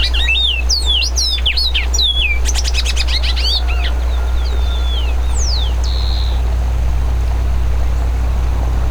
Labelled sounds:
Large-billed Seed Finch (Sporophila crassirostris)
- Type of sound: song
- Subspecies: occidentalis
- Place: Jijon y Caamaño (Cab. en Rio Blanco) (near Jijón y Caamaño), Mira, Carchi, Ecuador
- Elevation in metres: 950
- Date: 2023-12-28 12:40